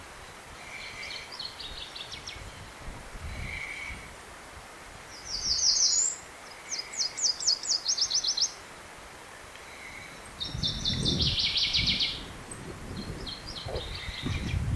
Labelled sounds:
Northern Waterthrush (Parkesia noveboracensis)
- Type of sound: song
- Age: adult
- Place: Michigamme Township, Marquette County, Michigan, United States
- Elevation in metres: 550
- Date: 2022-05-17 13:29
- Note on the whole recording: Two birds singing from a boreal bog